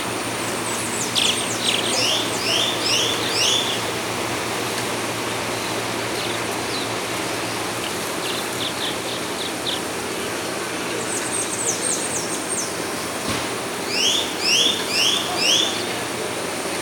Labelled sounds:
Great-tailed Grackle (Quiscalus mexicanus)
- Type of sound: call
- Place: Universidad de Panama, Meteti, Provincia de Darién, Panama
- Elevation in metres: 50
- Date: 2018-03-22 08:30
- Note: Open landscape with scattered buildings and trees. Grackle sings at 0:02 and 0:14. Thanks to Kent L. for assistance with ID